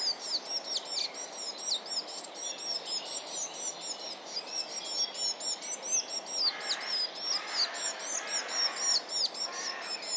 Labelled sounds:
Eurasian Blue Tit (Cyanistes caeruleus)